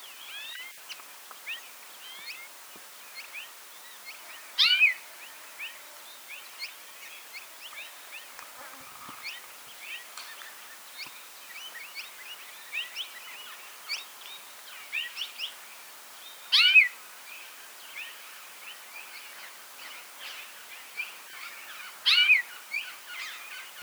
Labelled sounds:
Mongolian Finch (Bucanetes mongolicus)
- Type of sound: call